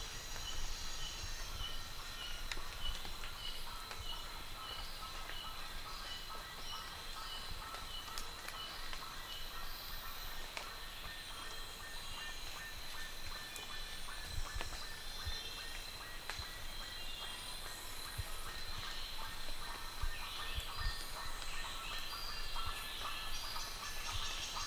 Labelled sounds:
Cauca Guan (Penelope perspicax)
- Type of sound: call, flight call
- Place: Parque Regional Barbas-Bremen, Filandia, Quindio, Colombia
- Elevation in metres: 1800
- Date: 2007-11-03 05:55
- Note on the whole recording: Ref: Tape OHM000A27:55. Another Two birds calling in mature forest understory, near to Bremen campament. In the background at 1:55 two Henicorhian leucophrys singing and at 2:39 another Cauca Guan issuing flight call. Low Montane Forest. Distance to Mic: 25m. Not filtering. Natural vocalization